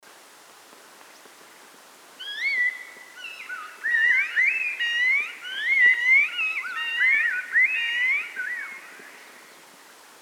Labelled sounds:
Spotted Laughingthrush (Ianthocincla ocellata)
- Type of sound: song
- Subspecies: ocellata
- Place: Chele La, Haa, Bhutan
- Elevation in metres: 3800
- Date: 2019-11-18 07:58